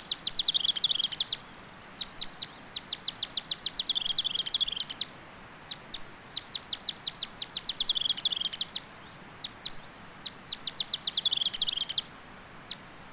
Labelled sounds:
Buff-winged Cinclodes (Cinclodes fuscus)
- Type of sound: song